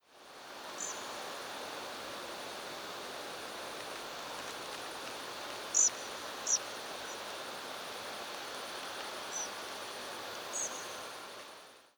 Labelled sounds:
European Pied Flycatcher (Ficedula hypoleuca)
- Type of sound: nocturnal flight call
- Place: Tarnos, Landes, Nouvelle-Aquitaine, France
- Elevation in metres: 40
- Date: 2021-08-21 01:50
- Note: The fourth call (0:07) is a Spotted Flycatcher, the others are Pied Flycatcher. filters used : amplify, high pass, fade in, fade out